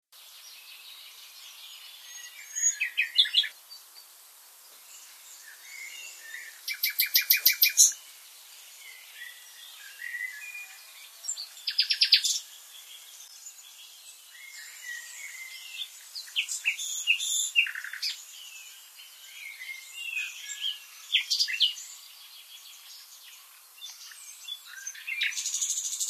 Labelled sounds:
Common Nightingale (Luscinia megarhynchos)
- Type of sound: song
- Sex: male
- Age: adult
- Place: Gravel pit Thaining, near Issing/Thaining, Landsberg am Lech, Upper Bavaria, Bavaria, Germany
- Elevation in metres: 700
- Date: 2018-04-22 07:34
- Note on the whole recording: on migration, sings in a hedge behind the fence